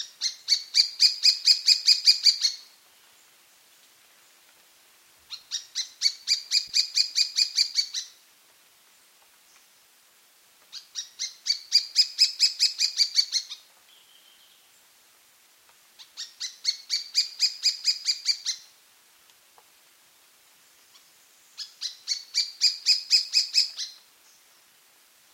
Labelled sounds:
Uniform Treehunter (Thripadectes ignobilis)